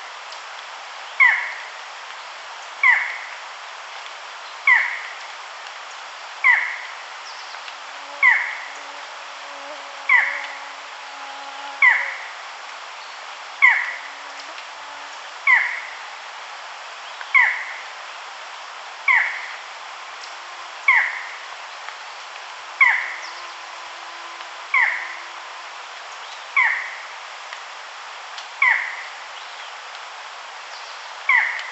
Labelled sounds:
Barred Forest Falcon (Micrastur ruficollis)
- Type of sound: song